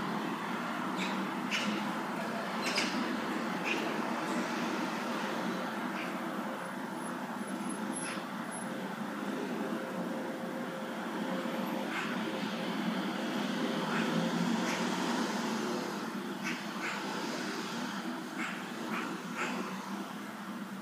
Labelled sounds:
Eurasian Magpie (Pica pica)
- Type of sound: call